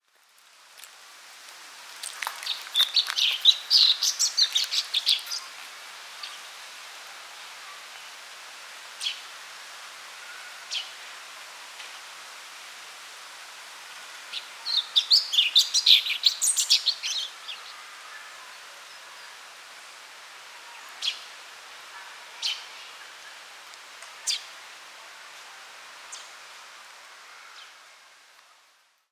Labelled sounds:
Common Chaffinch (Fringilla coelebs)
- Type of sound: song
- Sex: male
- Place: Wattwiller, Haut-Rhin, Grand Est, France
- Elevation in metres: 460
- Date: 2018-08-05 07:00